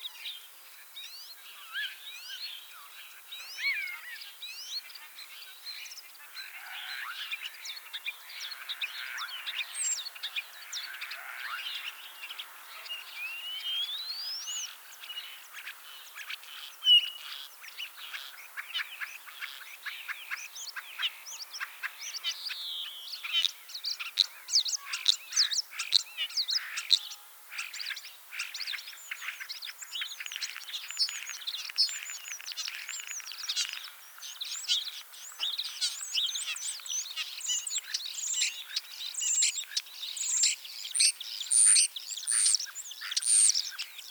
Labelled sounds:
Common Starling (Sturnus vulgaris)